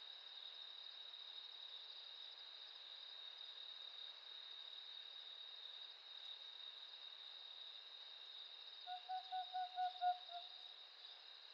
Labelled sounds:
Whiskered Screech Owl (Megascops trichopsis)
- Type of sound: song